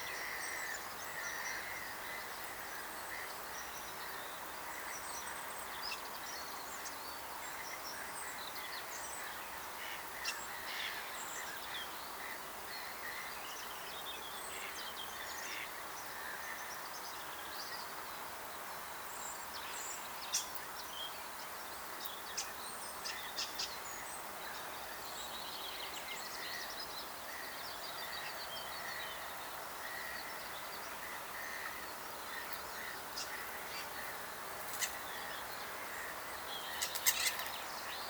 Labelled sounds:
Common Starling (Sturnus vulgaris)